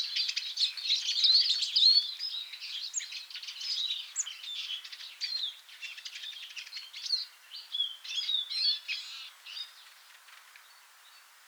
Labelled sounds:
Eurasian Siskin (Spinus spinus)